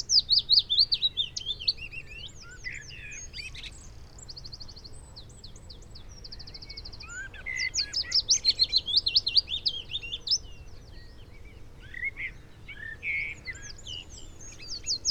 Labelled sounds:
Willow Warbler (Phylloscopus trochilus)
- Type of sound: song